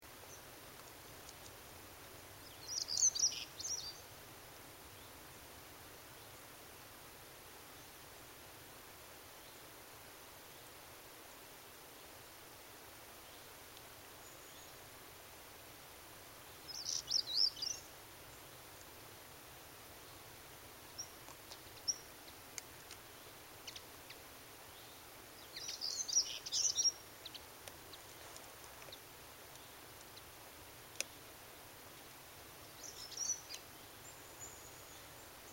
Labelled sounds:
European Stonechat (Saxicola rubicola)
- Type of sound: song
- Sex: male
- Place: La Teste-de-Buch, Gironde, Aquitaine, France
- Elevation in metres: 10